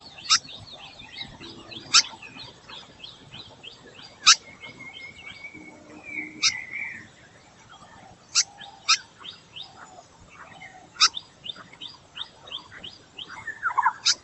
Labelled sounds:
White-throated Fantail (Rhipidura albicollis)
- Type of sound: alarm call
- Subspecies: albicollis
- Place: Narendrapur, West Bengal, India
- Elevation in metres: 00
- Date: 2012-01-26